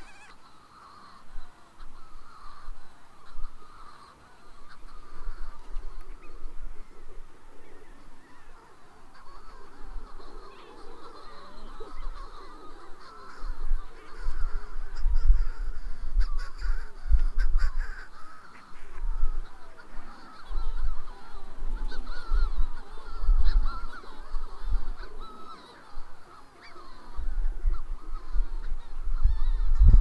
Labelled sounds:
Manx Shearwater (Puffinus puffinus)